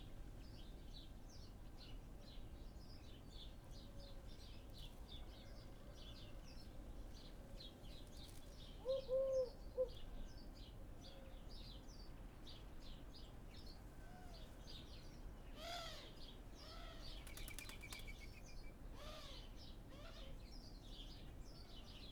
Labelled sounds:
Eurasian Collared Dove (Streptopelia decaocto)